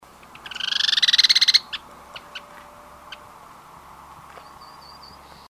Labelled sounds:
Stout-billed Cinclodes (Cinclodes excelsior)
- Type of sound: song
- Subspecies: columbianus
- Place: Nevado del Ruiz NP (Las Brisas), Colombia
- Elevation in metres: 4100
- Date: 2014-03-12